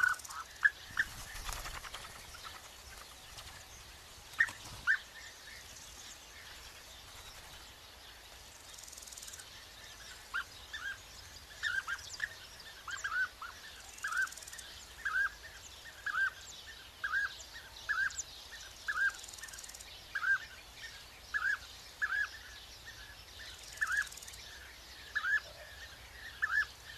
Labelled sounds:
European Bee-eater (Merops apiaster)